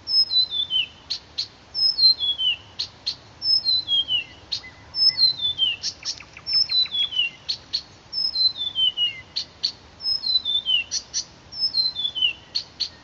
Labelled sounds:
Blyth's Reed Warbler (Acrocephalus dumetorum)
- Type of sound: song